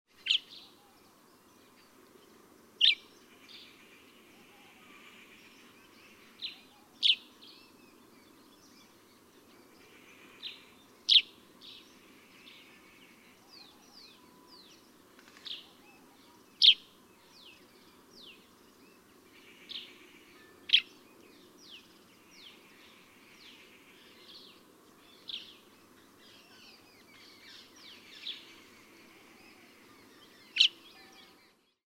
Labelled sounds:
Yellow-throated Sparrow (Gymnoris xanthocollis)
- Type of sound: call
- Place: Keoladeo National Park, Bharatpur, Rajasthan, India
- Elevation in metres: 170
- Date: 2019-02-19 08:15